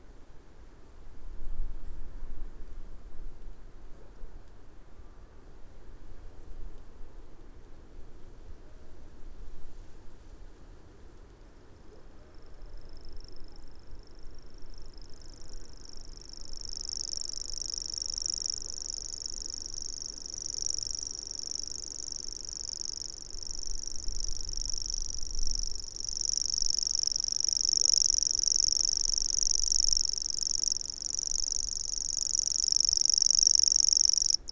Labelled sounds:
Common Grasshopper Warbler (Locustella naevia)
- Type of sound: song